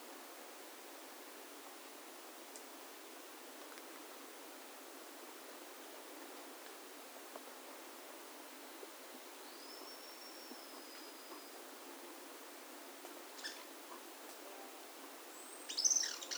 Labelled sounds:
Yellow-bellied Chat-Tyrant (Silvicultrix diadema)
- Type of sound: call